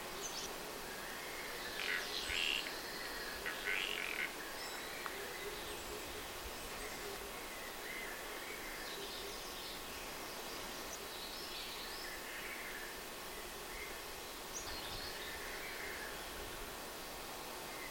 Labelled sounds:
Barred Laughingthrush (Ianthocincla lunulata)